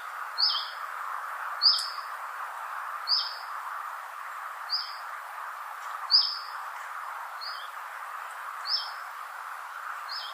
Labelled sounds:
Common Chiffchaff (Phylloscopus collybita)
- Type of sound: call